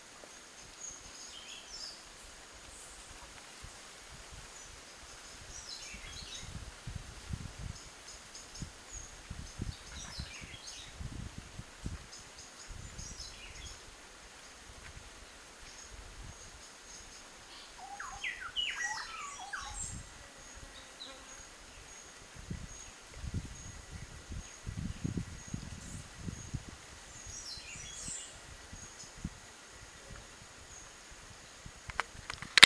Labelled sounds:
Black-bellied Wren (Pheugopedius fasciatoventris)
- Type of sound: song